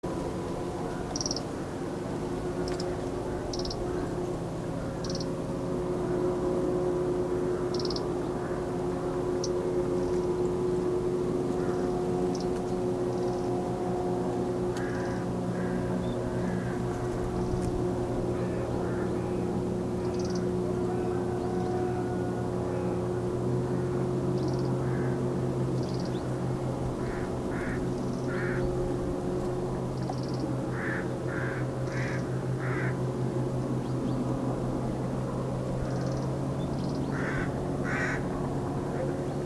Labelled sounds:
Red-breasted Flycatcher (Ficedula parva)
- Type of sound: call
- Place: Mumra, Ikryaninsky District, Astrakhan Oblast, Russian Federation
- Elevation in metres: -30
- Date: 2021-10-01 08:00